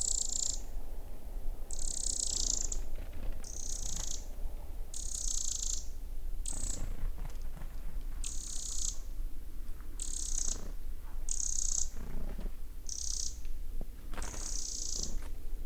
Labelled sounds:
Eurasian Wren (Troglodytes troglodytes)